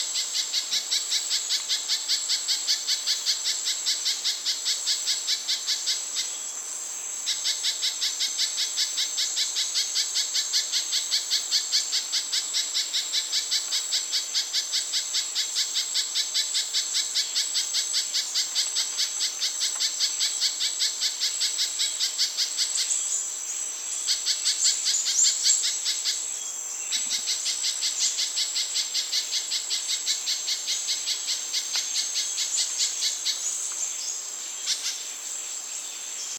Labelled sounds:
Little Spiderhunter (Arachnothera longirostra)
- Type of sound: song